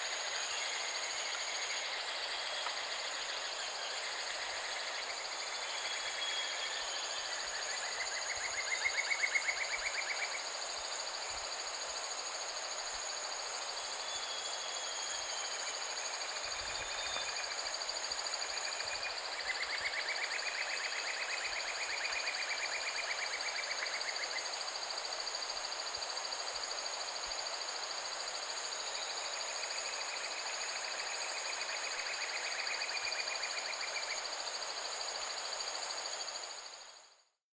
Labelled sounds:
Black-banded Woodcreeper (Dendrocolaptes picumnus)